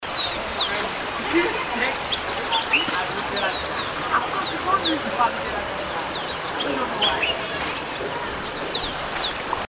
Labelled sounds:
Lesser Striped Swallow (Cecropis abyssinica)
- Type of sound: call
- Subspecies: maxima
- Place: Boseme Inn, Mundemba, Cameroon
- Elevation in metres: 100
- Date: 2012-03-28